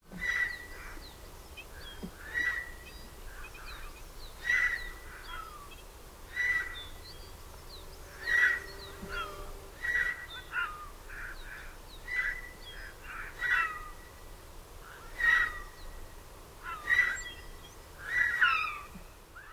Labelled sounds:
Eurasian Jay (Garrulus glandarius)
- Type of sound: call
- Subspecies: corsicanus
- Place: Corte, Corsica, France
- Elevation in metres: 550
- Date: 2011-04-02 07:00